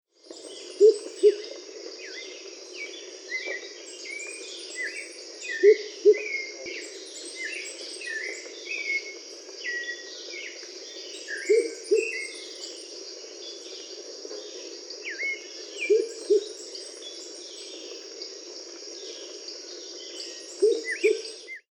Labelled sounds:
Lesson's Motmot (Momotus lessonii)
- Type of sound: song
- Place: Esquinas lodge, Piedras Blancas NP, Puntarenas, Costa Rica
- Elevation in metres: 100
- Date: 2010-03-20 05:15
- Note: (Background: Clay-coloured Thrush)